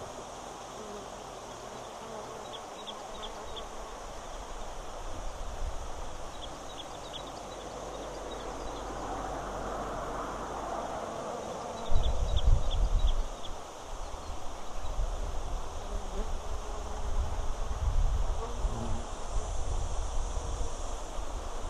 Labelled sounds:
Red Crossbill (Loxia curvirostra)